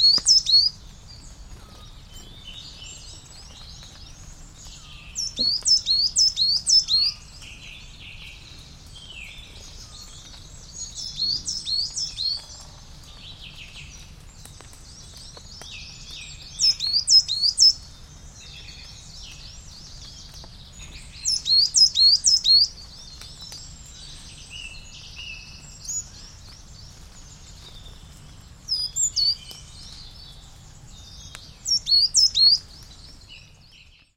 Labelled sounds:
Coal Tit (Periparus ater)
- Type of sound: song